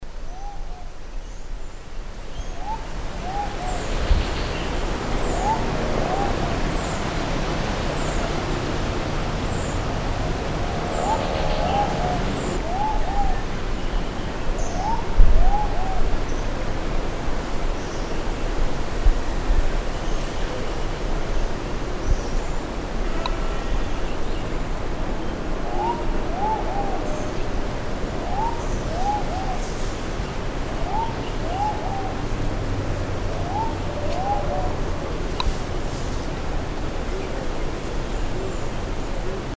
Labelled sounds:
Timor Cuckoo-Dove (Macropygia magna)
- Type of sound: song
- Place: Indonesia unspecified location on Timor, Indonesia